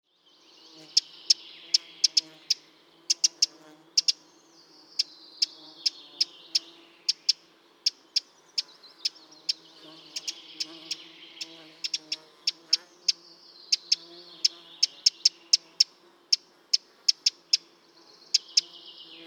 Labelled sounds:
Eurasian Wren (Troglodytes troglodytes)
- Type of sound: alarm call
- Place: Sätra, Undenäs, Västergötland, Sweden
- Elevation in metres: 110
- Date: 2016-06-23 14:57